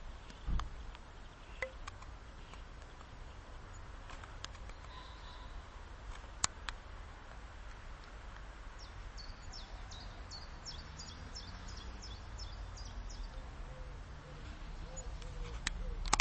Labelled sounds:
Common Chiffchaff (Phylloscopus collybita)
- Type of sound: song
- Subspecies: collybita
- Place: Gmina Kęty (near Kęty), Powiat oświęcimski, Małopolskie, Poland
- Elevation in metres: 280
- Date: 2021-04-17 15:00